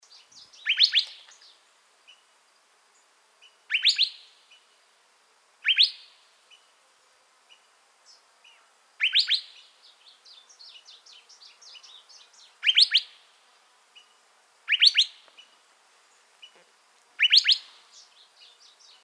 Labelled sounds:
Curve-billed Thrasher (Toxostoma curvirostre)
- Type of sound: call
- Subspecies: palmeri
- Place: Alamo Canyon, Organ Pipe Cactus N.M., Arizona, United States
- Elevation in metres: 700
- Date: 2012-08-20 09:06
- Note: 2- and 3- note calls of Individual No 7 recorded here, 2nd recording